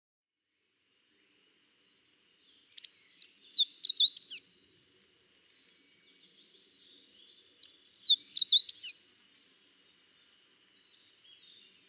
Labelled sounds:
Meadow Bunting (Emberiza cioides)
- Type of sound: song
- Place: Mount Fuji east side, Japan
- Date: 2015-05-20 10:00